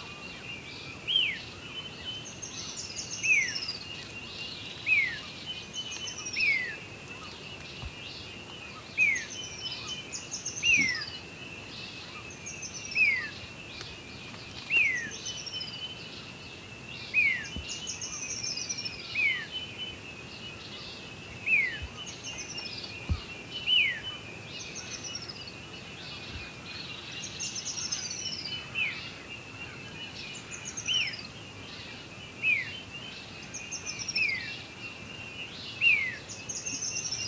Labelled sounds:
Santa Marta Bush Tyrant (Myiotheretes pernix)
- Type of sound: dawn song